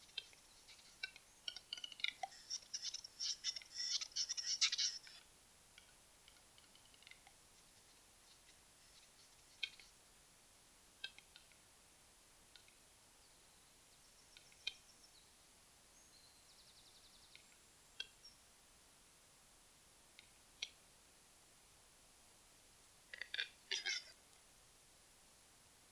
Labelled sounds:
Western Capercaillie (Tetrao urogallus)
- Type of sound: song